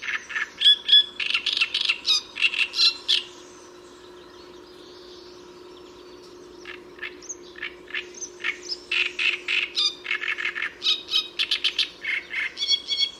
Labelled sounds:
Great Reed Warbler (Acrocephalus arundinaceus)
- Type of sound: song